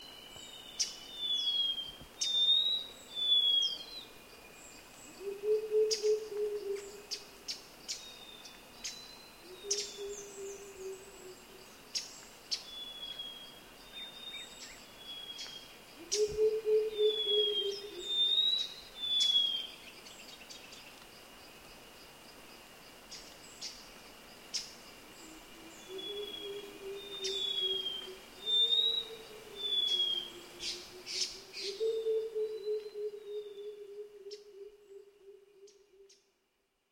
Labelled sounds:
Grey-headed Nigrita (Nigrita canicapillus)
- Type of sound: song
- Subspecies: emiliae
- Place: Parc National d'Azagny, Ivory Coast
- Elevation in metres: 10
- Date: 2017-05-02 11:00